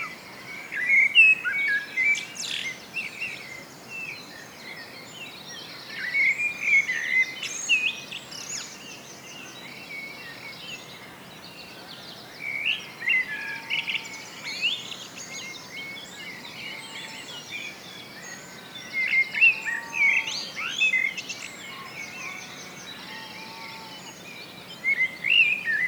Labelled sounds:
Common Blackbird (Turdus merula)
- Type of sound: song